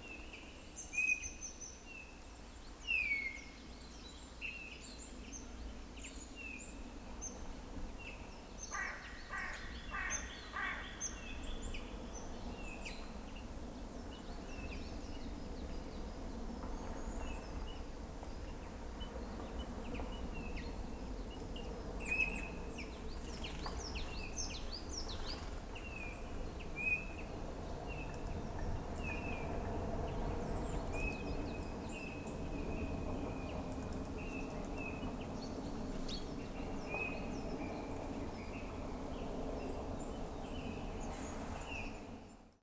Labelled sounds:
Eurasian Bullfinch (Pyrrhula pyrrhula)